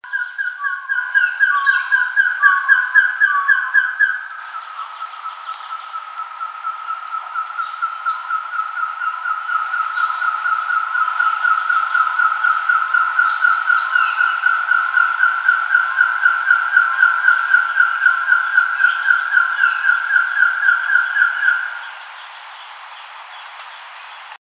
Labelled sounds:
Chestnut-bellied Partridge (Arborophila javanica)
- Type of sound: song
- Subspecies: javanica
- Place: Gunung Halimun National Park, Java, Indonesia
- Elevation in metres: 1000
- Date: 2009-06-05 11:00